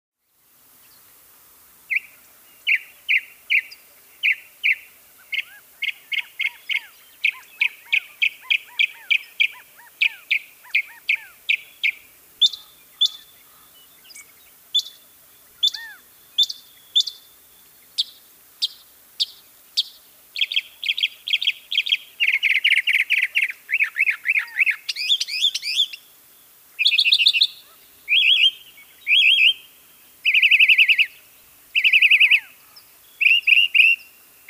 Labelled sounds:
Northern Mockingbird (Mimus polyglottos)
- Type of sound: mimicry/imitation, song
- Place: Proctor Valley Rd, San Diego County, California, United States
- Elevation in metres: 170
- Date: 2020-03-25 07:27
- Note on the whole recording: imitated: California Ground Squirrel, Hooded Oriole I think, Rock Wren, Northern Flicker more then once, Cassin's Kingbird more than once, vocalized Greater Roadrunner bill snaps, Spotted Towhee, American Robin - all in that order